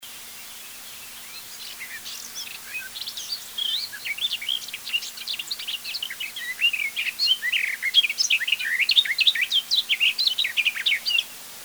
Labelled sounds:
Garden Warbler (Sylvia borin)
- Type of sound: song
- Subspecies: borin
- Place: Hallands Väderö, Sweden
- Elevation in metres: 5
- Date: 2016-05-16 17:45